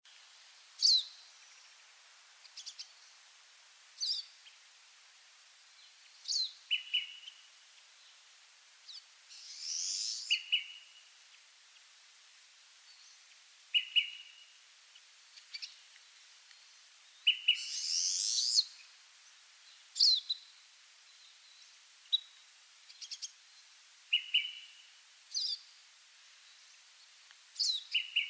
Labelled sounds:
Pine Siskin (Spinus pinus)
- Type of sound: call, song
- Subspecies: macropterus
- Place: La Corona Arriba, Sierra San Pedro Martir, Baja California, Mexico
- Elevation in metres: 2300
- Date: 2001-06-15 06:40